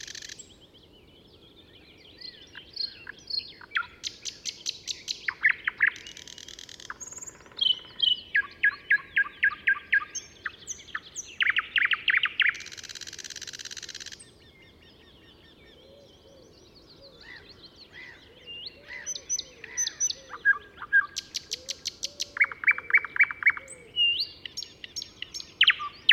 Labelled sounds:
Thrush Nightingale (Luscinia luscinia)
- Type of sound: song